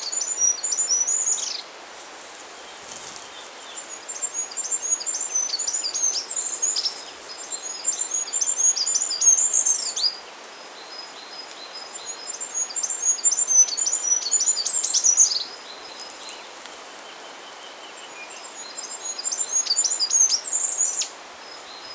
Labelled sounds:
Goldcrest (Regulus regulus)
- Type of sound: song